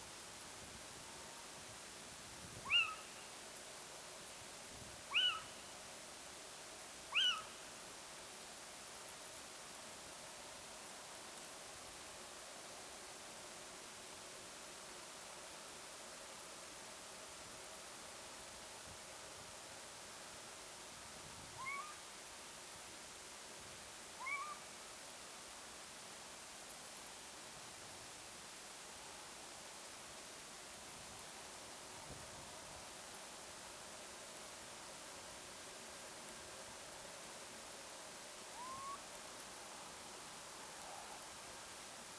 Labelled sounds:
Little Owl (Athene noctua)